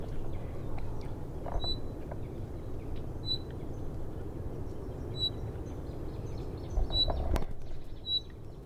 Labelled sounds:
Common Nightingale (Luscinia megarhynchos)
- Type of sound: call
- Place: Vasche di Maccarese, Città Metropolitana di Roma, Lazio, Italy
- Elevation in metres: 0
- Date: 2021-07-14 07:30